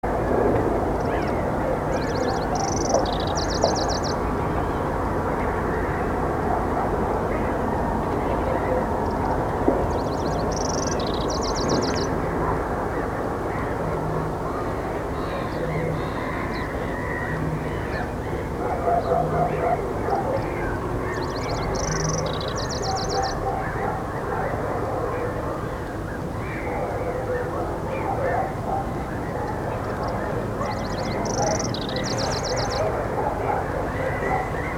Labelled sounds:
Pallas's Grasshopper Warbler (Helopsaltes certhiola)
- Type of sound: song
- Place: Yakutsk, Gorod Yakutsk, Respublika Sakha (Yakutiya), Russian Federation
- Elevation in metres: 90
- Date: 2021-06-03 03:00